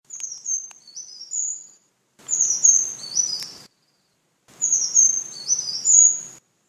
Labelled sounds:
Brown Creeper (Certhia americana)
- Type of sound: song
- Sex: male
- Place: Templeton, San Luis Obispo County, California, United States
- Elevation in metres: 280
- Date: 2015-07-04 08:00
- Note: Background noise (small flowing creek) removed and intervals between vocalizations were shortened. Bird was foraging along trunk of oak tree within an oak woodland adjacent a small creek. The birds was first observed approximately 6 meters above ground (on tree trunk), approximately 40 meters above paved road (hillside slope approx. 45 deg.) at a distance of approximately 50 meters from observers. Weather: light mist in canyon, temperature approximately 17 deg. C.; wind = 0